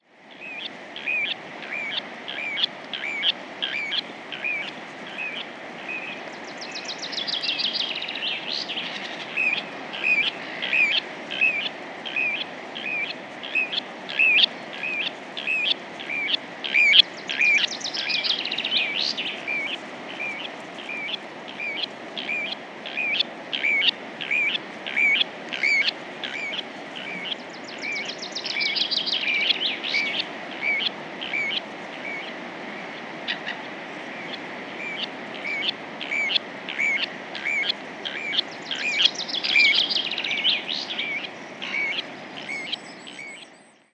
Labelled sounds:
Little Ringed Plover (Charadrius dubius)
- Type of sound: song
- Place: Lillskärsudden, Västerbottens län, Sweden
- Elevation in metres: 0
- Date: 2022-05-06 07:00
- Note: One bird displaying for bird on ground